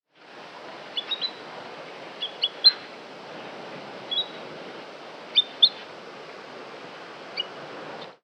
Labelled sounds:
Beach Stone-curlew (Esacus magnirostris)
- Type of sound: call
- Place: Bramston Beach, Cairns Regional, Queensland, Australia
- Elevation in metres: 0
- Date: 2020-01-21 16:30